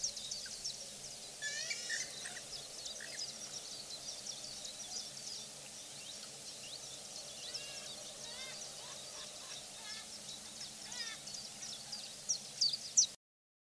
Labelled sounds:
Western Swamphen (Porphyrio porphyrio)
- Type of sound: call